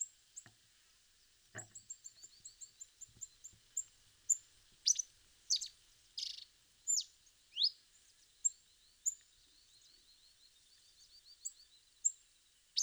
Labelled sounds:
Botteri's Sparrow (Peucaea botterii)